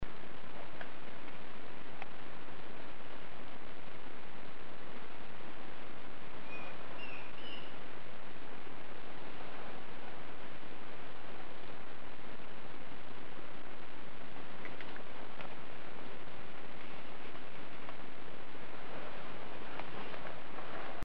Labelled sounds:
Cundinamarca Antpitta (Grallaria kaestneri)
- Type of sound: song
- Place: Colombia FARALLON DE MEDINA, Colombia
- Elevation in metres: 2000
- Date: 2008-03-21 08:00